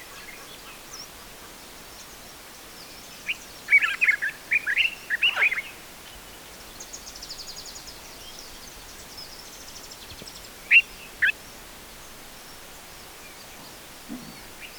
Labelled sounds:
Dark-capped Bulbul (Pycnonotus tricolor)
- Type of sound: song